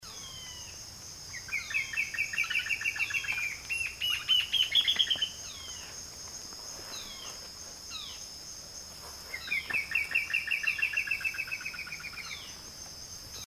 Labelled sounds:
Dusky Antbird (Cercomacroides tyrannina)
- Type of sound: duet
- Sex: female, male
- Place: Camino Comunidad Nasa - Florencia, Caqueta, Colombia
- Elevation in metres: 340
- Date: 2021-04-23 15:30